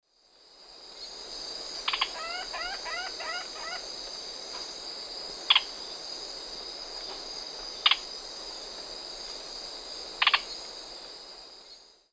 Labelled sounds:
Ruddy Foliage-gleaner (Clibanornis rubiginosus)
- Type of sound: call
- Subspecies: nigricauda
- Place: Esmeraldas: Playa de Oro, village and vicinity, Río Santiago, Ecuador
- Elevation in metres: 60
- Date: 1996-06-22
- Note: Moore et al. 2013: Bird Sounds of Ecuador DVD Pair at dusk. Edited